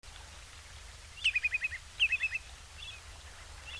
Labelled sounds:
Common Redshank (Tringa totanus)
- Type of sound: call
- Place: salinas de bonanza, sanlúcar de barrameda, cádiz, andalucía, Spain
- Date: 2016-08-07